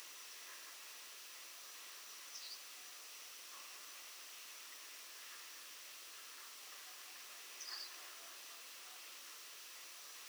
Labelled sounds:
Corn Bunting (Emberiza calandra)
- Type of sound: nocturnal flight call
- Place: Plaça Vila VNG - Catalunya, Spain
- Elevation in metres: 20
- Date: 2024-04-11 02:30